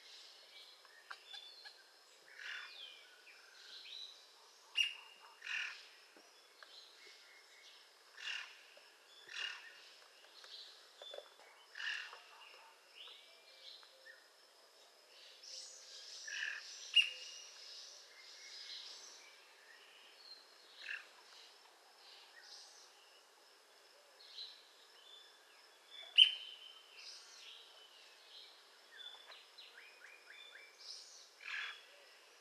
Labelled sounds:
Squirrel Cuckoo (Piaya cayana)
- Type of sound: call